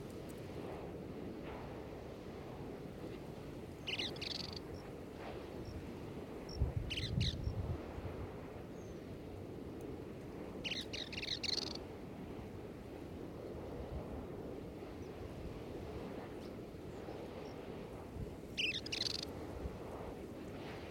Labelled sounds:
Lesser Wagtail-Tyrant (Stigmatura napensis)
- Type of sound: call
- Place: Morro do Chapéu, Bahia, Brazil
- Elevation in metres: 1000
- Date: 2024-04-08 06:45